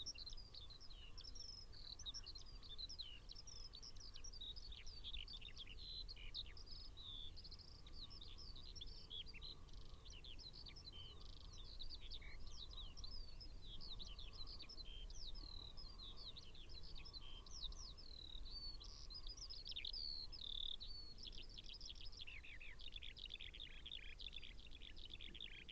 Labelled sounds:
Eurasian Skylark (Alauda arvensis)
- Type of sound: song